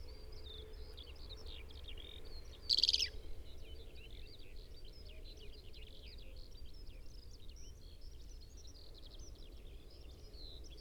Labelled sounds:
Eurasian Skylark (Alauda arvensis)
- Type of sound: call
- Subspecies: arvensis
- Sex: male
- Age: adult
- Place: Ryedale District, (near West Lutton), North Yorkshire, England, United Kingdom
- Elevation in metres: 120
- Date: 2019-07-02 07:25
- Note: Skylark call ... not filtered ... parabolic ... background noise ... bird singing from post